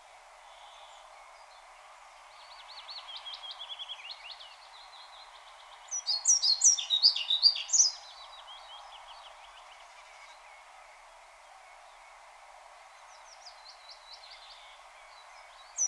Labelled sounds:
European Pied Flycatcher (Ficedula hypoleuca)